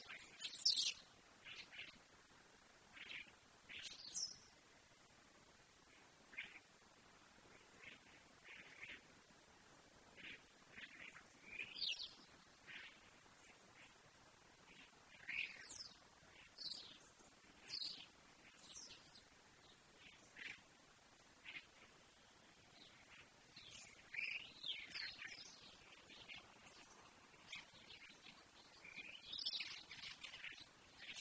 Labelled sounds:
Common Starling (Sturnus vulgaris)